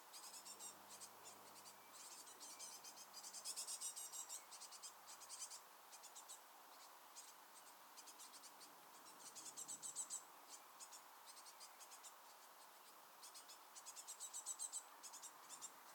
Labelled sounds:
Great Tit (Parus major)
- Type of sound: begging call
- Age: juvenile
- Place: Perchtoldsdorf, Mödling, Niederösterreich, Austria
- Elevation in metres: 220
- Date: 2022-05-29 11:00
- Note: Bässe etwas gefiltert